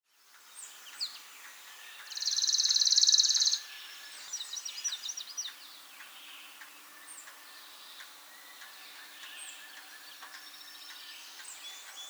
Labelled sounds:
Chipping Sparrow (Spizella passerina)
- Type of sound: song
- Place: Pigeon Hill, Brome-Missisquoi, Québec, Canada
- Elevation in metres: 80
- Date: 2017-05-28 07:11
- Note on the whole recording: Habitat: young deciduous forest, shrubland, field